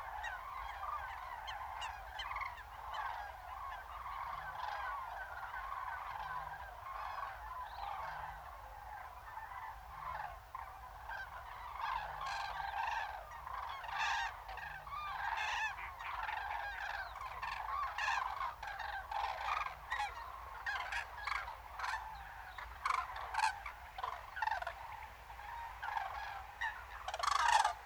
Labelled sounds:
Common Crane (Grus grus)
- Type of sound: flight call